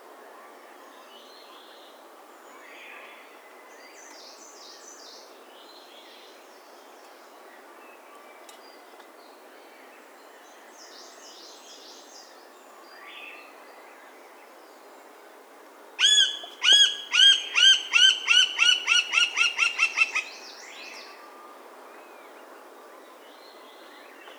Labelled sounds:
Bay Woodpecker (Blythipicus pyrrhotis)
- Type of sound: song